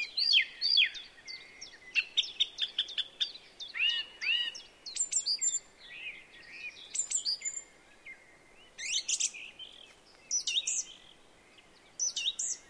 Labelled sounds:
Song Thrush (Turdus philomelos)
- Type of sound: song